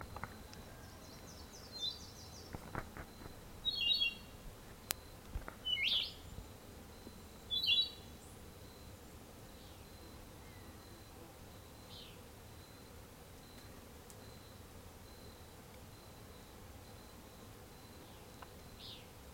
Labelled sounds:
Andean Solitaire (Myadestes ralloides)
- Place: Paramo Belmira, Colombia
- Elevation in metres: 2400
- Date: 2009-06-09 16:30